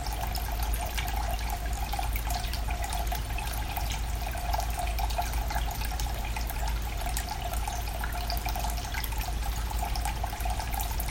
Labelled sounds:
Great Horned Owl (Bubo virginianus)
- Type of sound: call